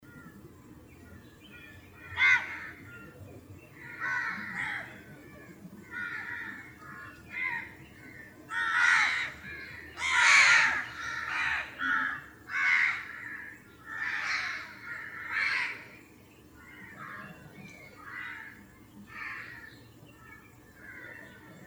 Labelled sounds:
House Crow (Corvus splendens)
- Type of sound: call
- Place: Malindi, Malindi, Kilifi, Kenya
- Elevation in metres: 10
- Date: 2013-12-02 06:00